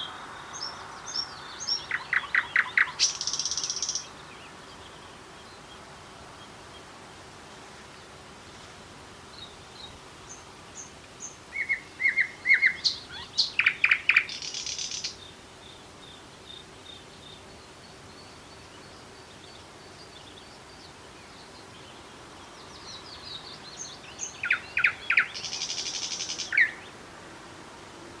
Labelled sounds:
Thrush Nightingale (Luscinia luscinia)
- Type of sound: song